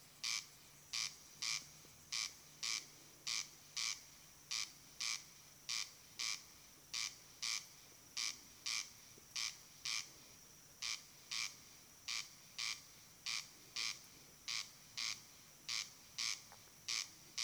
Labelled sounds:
Corn Crake (Crex crex)
- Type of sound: call